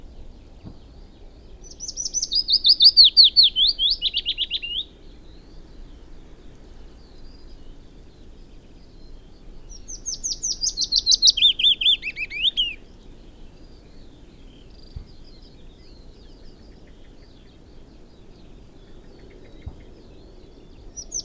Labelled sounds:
Willow Warbler (Phylloscopus trochilus)
- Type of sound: song
- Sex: male
- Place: Ryedale District (near Helperthorpe), North Yorkshire, England, United Kingdom
- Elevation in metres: 80
- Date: 2011-05-17 07:28